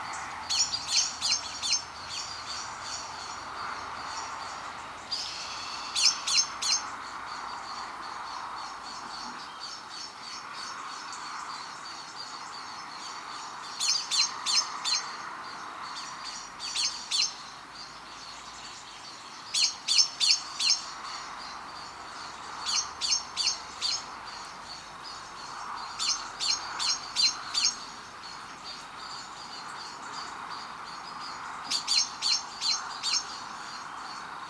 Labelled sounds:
Common Blackbird (Turdus merula)
- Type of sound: alarm call, flight call
- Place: Santiago (near Tavira), Tavira, Faro, Portugal
- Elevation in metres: 10
- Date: 2019-02-25 18:36